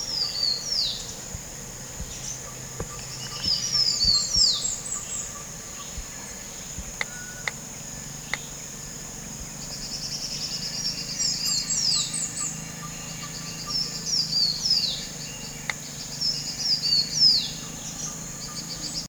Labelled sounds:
Green Iora (Aegithina viridissima)
- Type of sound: song